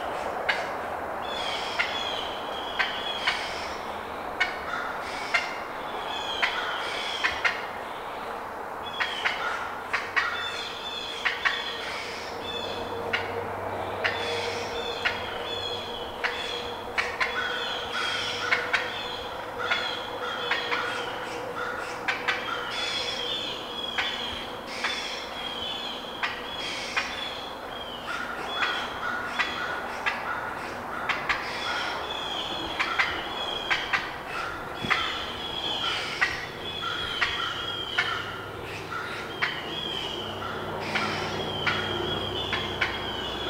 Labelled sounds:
Wild Turkey (Meleagris gallopavo)
- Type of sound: alarm call